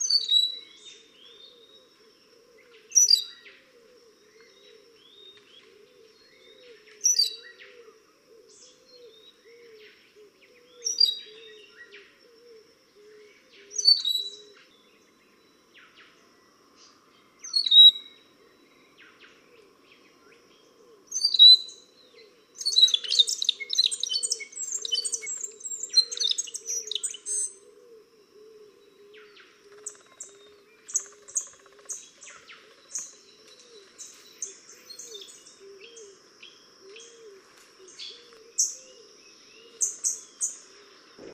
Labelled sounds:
Striated Starling (Aplonis striata)